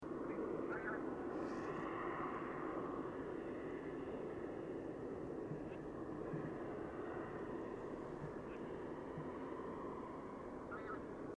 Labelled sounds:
Taiga Bean Goose (Anser fabalis)
- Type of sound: call
- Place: Great Britain, North Lanarkshire, Scotland, United Kingdom
- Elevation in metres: 170
- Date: 2019-11-09 06:30